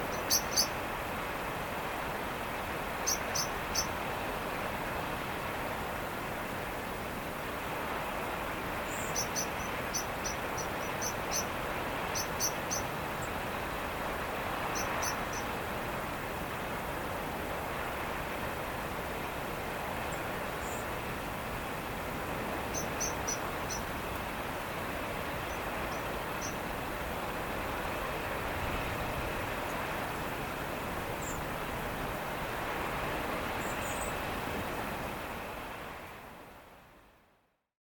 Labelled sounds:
Common Blackbird (Turdus merula)
- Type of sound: call